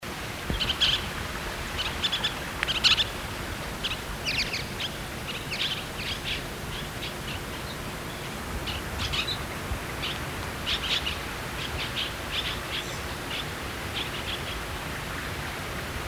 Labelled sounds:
Andean Parakeet (Bolborhynchus orbygnesius)
- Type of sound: calls of 18 birds taking off twice
- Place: Finca El Candado, Salta, Argentina
- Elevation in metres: 2920
- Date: 2009-03-28 09:15
- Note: Tape ref. A 332, 337